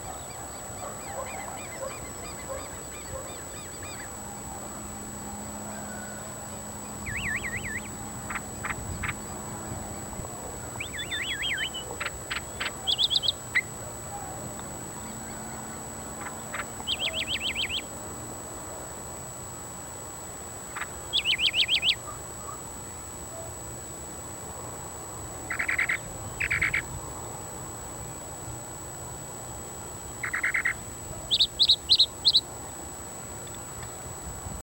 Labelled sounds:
Chalk-browed Mockingbird (Mimus saturninus)
- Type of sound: song